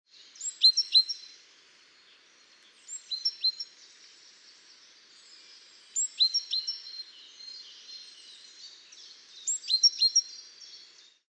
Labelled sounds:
Great Tit (Parus major)
- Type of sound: song
- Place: Makegembos, Munte, Oost-Vlaanderen, Belgium
- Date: 2011-04-02 09:15